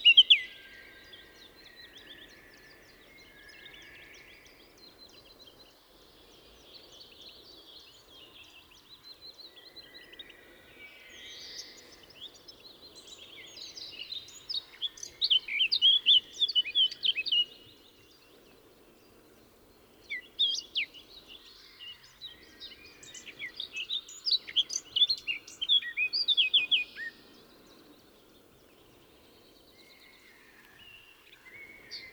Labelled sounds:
Eurasian Blackcap (Sylvia atricapilla)
- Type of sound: song